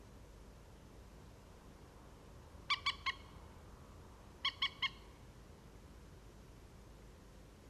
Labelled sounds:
Common Moorhen (Gallinula chloropus)
- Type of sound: nocturnal flight call
- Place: Great Britain (near Malmesbury), Wiltshire, England, United Kingdom
- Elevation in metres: 80
- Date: 2021-02-27 00:16
- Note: Snip from nocturnal recording